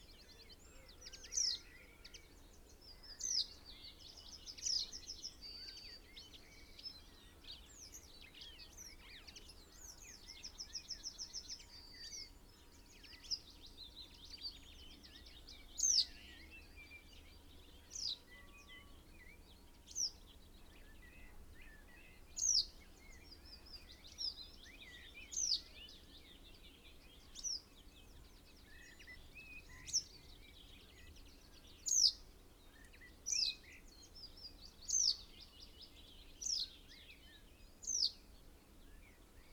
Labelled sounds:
Western Yellow Wagtail (Motacilla flava)